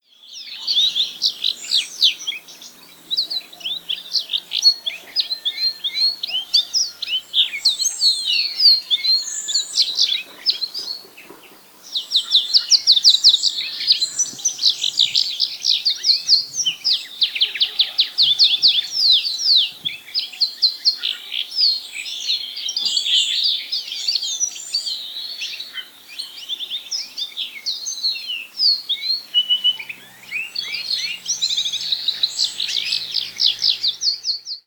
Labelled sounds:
Atlantic Canary (Serinus canaria)
- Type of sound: song
- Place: Sete Cidades, São Miguel, Açores, Portugal
- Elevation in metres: 260
- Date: 2011-10-22 07:00